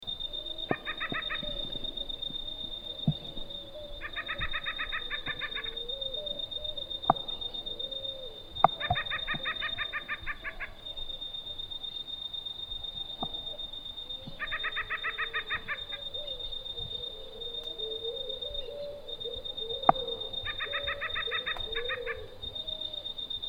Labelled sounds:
Planalto Slaty Antshrike (Thamnophilus pelzelni)
- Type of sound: call
- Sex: female
- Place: Selvíria, Mato Grosso do Sul, Brazil
- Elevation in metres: 360
- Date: 2012-06-28 06:30
- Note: FNJV 29990 - Casa da Floresta